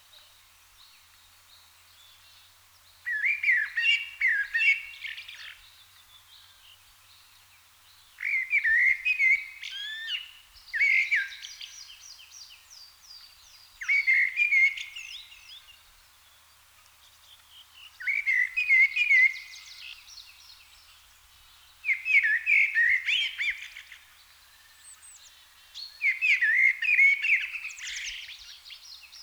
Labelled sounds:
Common Blackbird (Turdus merula)
- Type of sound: song